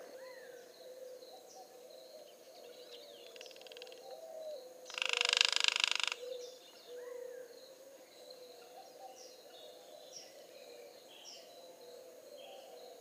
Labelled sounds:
Ladder-backed Woodpecker (Dryobates scalaris)